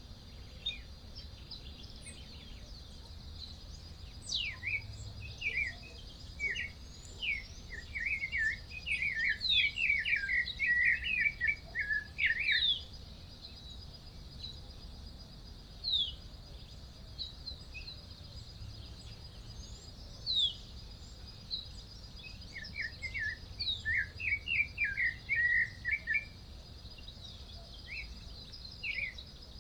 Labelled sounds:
Rufous-bellied Thrush (Turdus rufiventris)